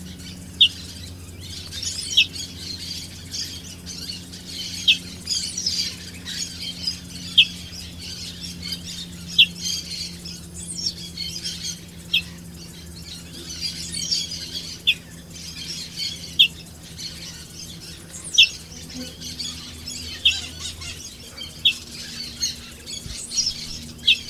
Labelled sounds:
Rusty-collared Seedeater (Sporophila collaris)
- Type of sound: call
- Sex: male
- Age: adult
- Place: Setor Samambaia, mata seca, perto da UFG-Agronomia, Goiânia-Goiás, Brazil
- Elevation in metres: 750
- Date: 2021-03-11 7:56